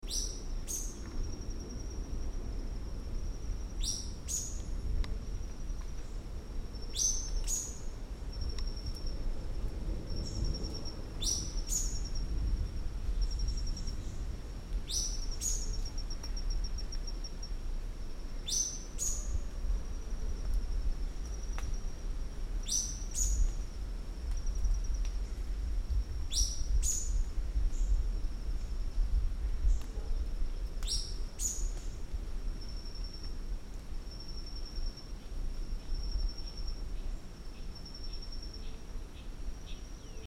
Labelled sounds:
Lesser Woodcreeper (Xiphorhynchus fuscus)
- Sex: female
- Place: Poços de Caldas, Minas Gerais, Brazil
- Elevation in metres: 1300
- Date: 2014-01-25 08:00